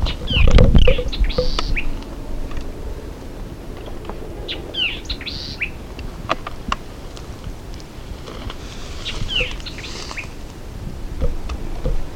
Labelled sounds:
White-eyed Vireo (Vireo griseus)
- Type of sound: song